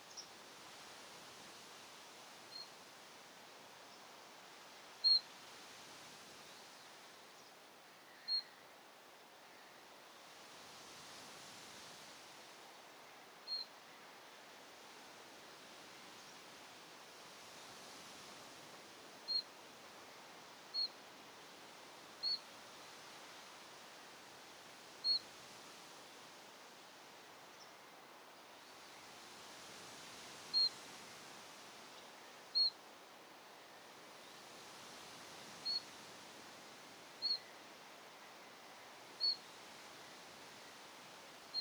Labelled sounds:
Common Chiffchaff (Phylloscopus collybita)